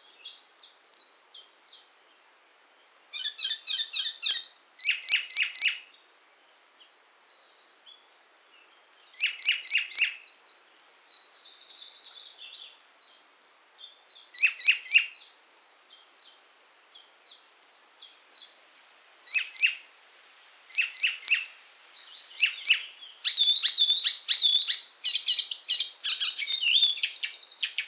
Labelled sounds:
Icterine Warbler (Hippolais icterina)